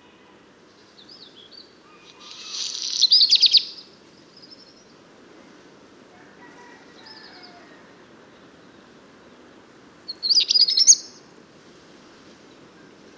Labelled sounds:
Black Redstart (Phoenicurus ochruros)
- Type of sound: song